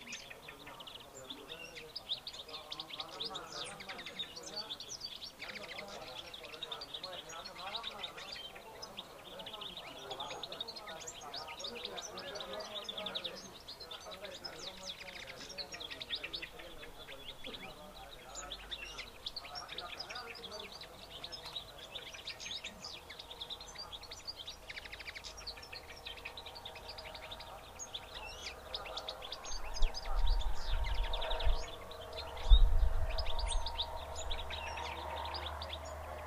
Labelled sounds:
European Goldfinch (Carduelis carduelis)